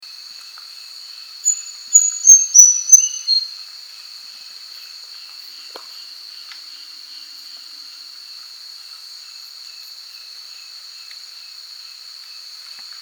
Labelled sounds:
Rufous Fantail (Rhipidura rufifrons)
- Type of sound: song
- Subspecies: torrida
- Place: Nickel Mine Road, Mt Limber, Weda Tengah, Kabupaten Halmahera Tengah, Maluku Utara, Indonesia
- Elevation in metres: 1000
- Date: 2017-08-17 09:17